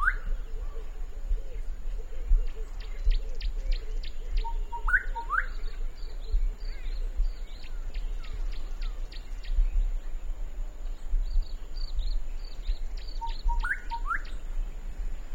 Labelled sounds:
Gorgeous Bushshrike (Telophorus viridis)
- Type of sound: song